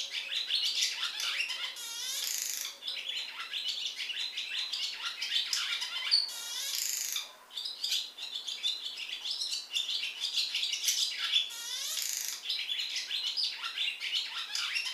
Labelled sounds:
Barn Swallow (Hirundo rustica)